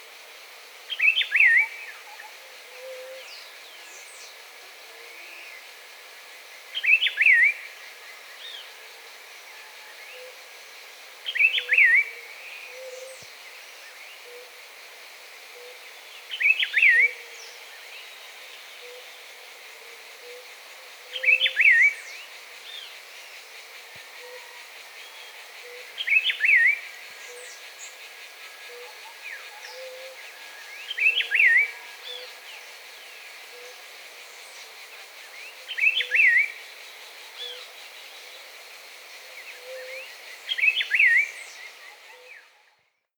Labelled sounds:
Rufous-browed Peppershrike (Cyclarhis gujanensis)
- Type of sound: song